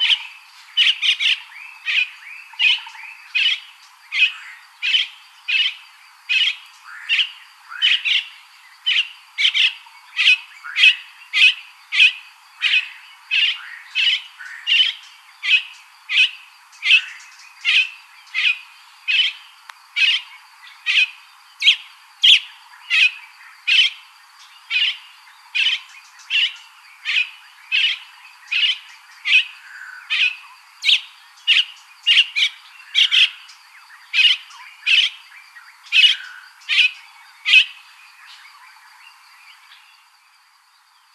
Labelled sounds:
Violet-backed Starling (Cinnyricinclus leucogaster)